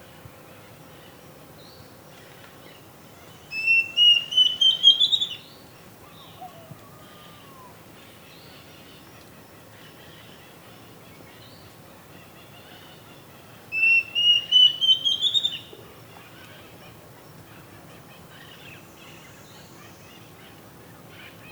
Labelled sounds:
Northern Chestnut-tailed Antbird (Sciaphylax castanea)
- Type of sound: song